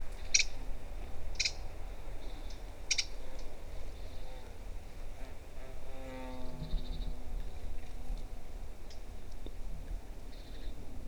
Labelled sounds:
Subalpine Warbler (Sylvia cantillans)
- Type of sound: call
- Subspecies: albistriata
- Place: Magnisia, Thessalia, Decentralized Administration of Thessaly and Central Greece, Greece
- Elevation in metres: 300
- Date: 2017-08-29 08:21
- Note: first-year bird